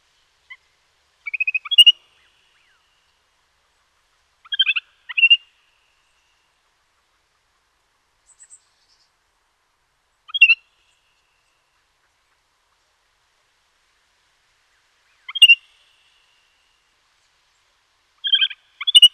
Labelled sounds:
Little Grebe (Tachybaptus ruficollis)
- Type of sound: alarm call